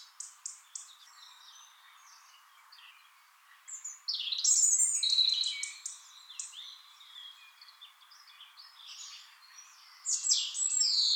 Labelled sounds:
European Robin (Erithacus rubecula)